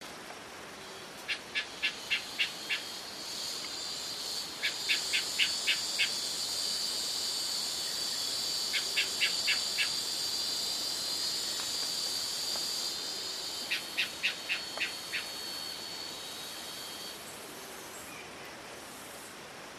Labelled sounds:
Fuscous Flycatcher (Cnemotriccus fuscatus)
- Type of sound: song
- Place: Passo de Torres, Santa Catarina, Brazil
- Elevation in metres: 0
- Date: 2012-12-15 09:30